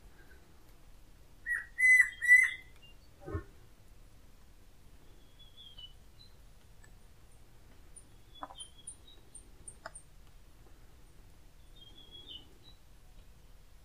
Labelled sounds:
Yellow-breasted Antpitta (Grallaria flavotincta)
- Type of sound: song
- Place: DMI Arrayanal (Sector la Linda) Mistrato, Risaralda, Colombia
- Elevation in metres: 2300
- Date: 2016-07-03 10:00